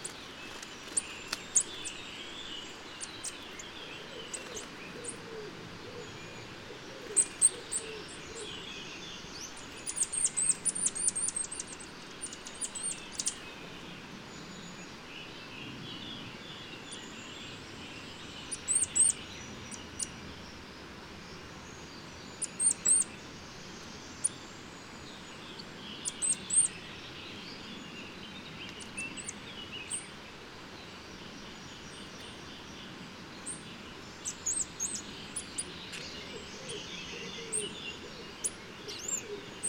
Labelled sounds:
Eurasian Nuthatch (Sitta europaea)
- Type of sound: call